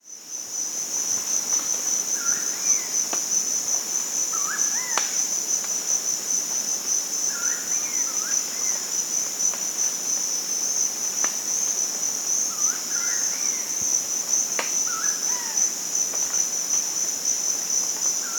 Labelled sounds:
Waved Woodpecker (Celeus undatus)
- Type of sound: call
- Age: adult
- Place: Porto Alegre camp -- Biological Dynamics of Forest Fragments Project, Brazil
- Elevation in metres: 120
- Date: 2018-07-20 08:09